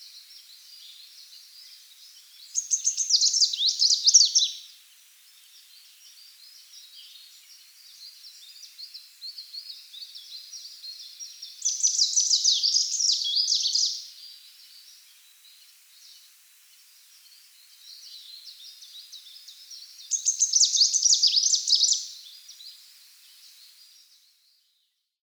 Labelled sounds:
Greenish Warbler (Phylloscopus trochiloides)
- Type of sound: Song